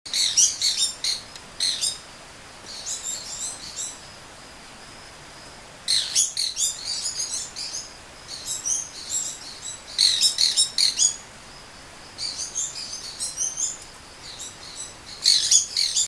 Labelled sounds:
Crested Ant Tanager (Habia cristata)
- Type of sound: call
- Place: Libano, Tolima, Colombia
- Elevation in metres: 1800
- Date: 2013-10-10 14:30